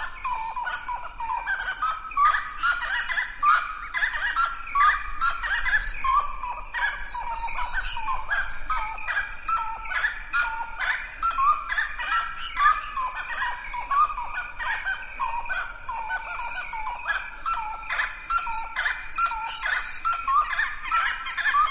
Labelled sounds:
Grey-cowled Wood Rail (Aramides cajaneus)